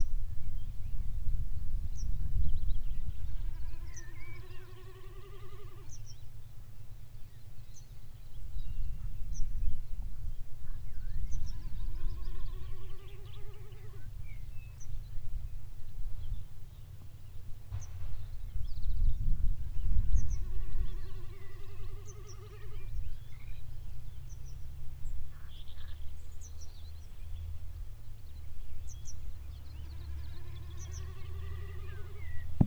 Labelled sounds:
Common Snipe (Gallinago gallinago)
- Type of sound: song
- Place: Escampadouro, Angra do Heroísmo, Azores, Portugal
- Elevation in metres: 500
- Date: 2022-06-03 10:42